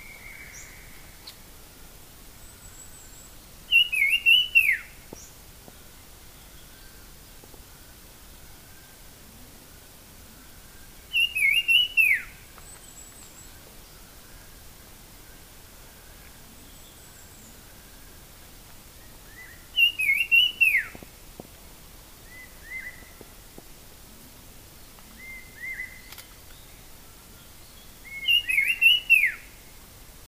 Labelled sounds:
Sikkim Wedge-billed Babbler (Stachyris humei)
- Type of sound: song